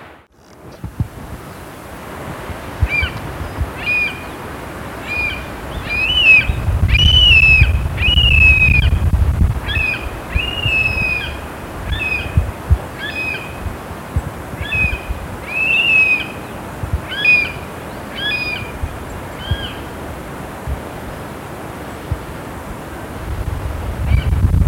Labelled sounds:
Black-and-chestnut Eagle (Spizaetus isidori)
- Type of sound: begging call